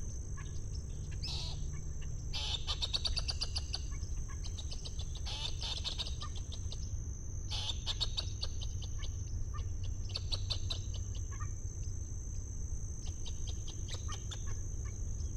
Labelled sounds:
Northern Jacana (Jacana spinosa)
- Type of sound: call